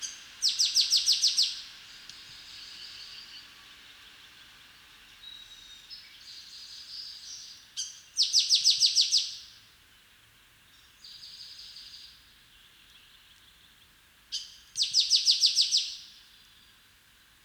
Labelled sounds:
Canyon Towhee (Melozone fusca)
- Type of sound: song
- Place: Lomas de Bezares Miguel Hidalgo, Ciudad de México, Mexico
- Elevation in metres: 2500
- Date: 2022-07-13 06:39